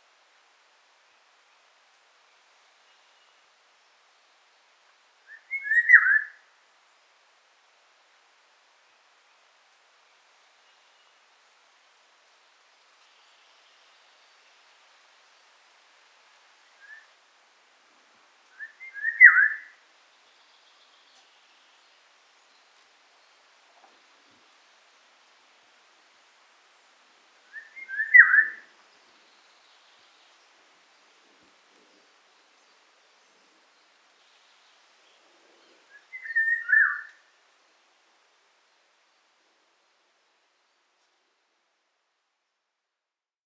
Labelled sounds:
Eurasian Golden Oriole (Oriolus oriolus)
- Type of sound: song